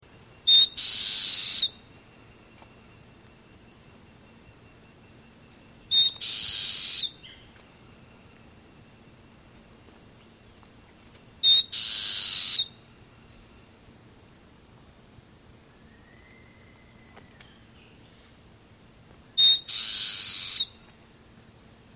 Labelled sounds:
Ochre-rumped Antbird (Drymophila ochropyga)
- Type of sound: song
- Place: Boa Nova, Wet Forest, state of Bahia, Brazil
- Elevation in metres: 850
- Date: 2005-10-06 8:30